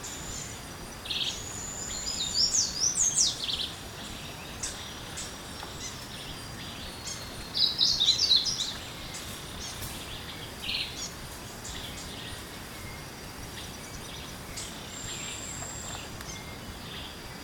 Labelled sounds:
Blackish-blue Seedeater (Amaurospiza moesta)
- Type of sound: song